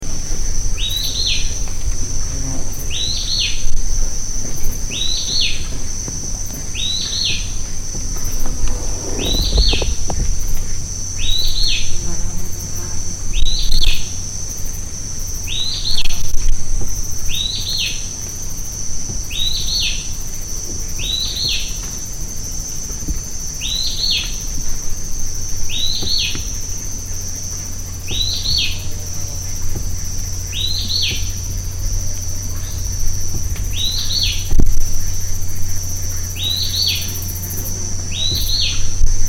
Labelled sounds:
Dot-backed Antbird (Hylophylax punctulatus)
- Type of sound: song
- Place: Sani lodge, Napo, Ecuador
- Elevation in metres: 200
- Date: 2009-07-08 14:50